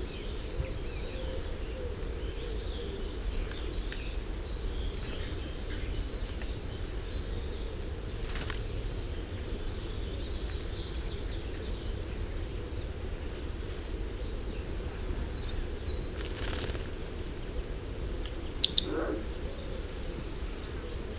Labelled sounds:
Spotted Flycatcher (Muscicapa striata)
- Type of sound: begging call